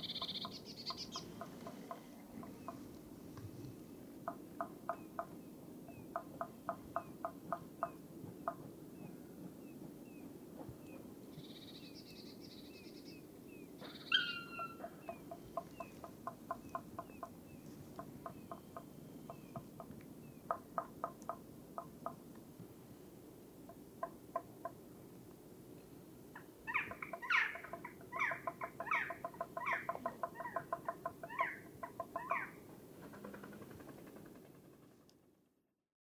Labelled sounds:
Black Woodpecker (Dryocopus martius)